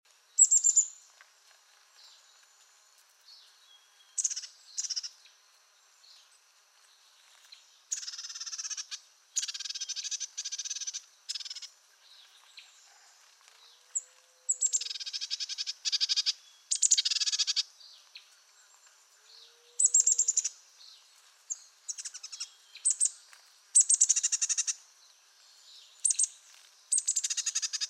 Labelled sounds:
Bridled Titmouse (Baeolophus wollweberi)
- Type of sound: call
- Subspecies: phillipsi
- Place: Mesa El Campanero, Yécora, Sonora, Mexico
- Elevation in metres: 2100
- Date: 2019-07-29 05:49
- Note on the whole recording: eight meters up in ten-meter oak trees; interval shortened at 1:47